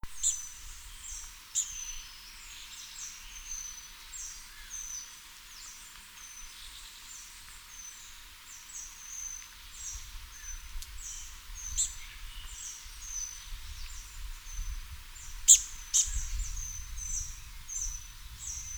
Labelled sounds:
Golden-crowned Warbler (Basileuterus culicivorus)
- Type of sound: call
- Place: Ilhabela, São Paulo, Brazil
- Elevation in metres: 190
- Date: 2013-11-21 08:00